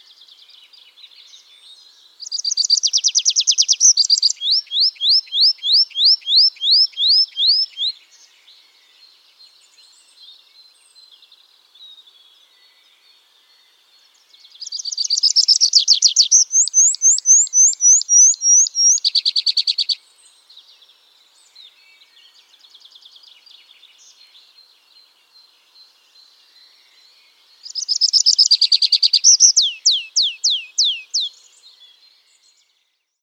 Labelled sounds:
Tree Pipit (Anthus trivialis)
- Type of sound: song